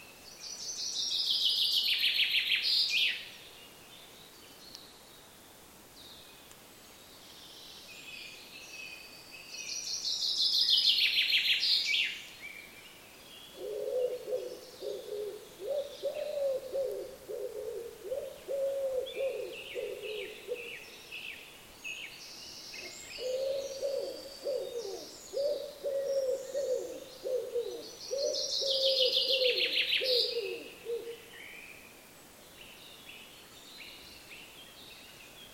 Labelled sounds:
Common Wood Pigeon (Columba palumbus)
- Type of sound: song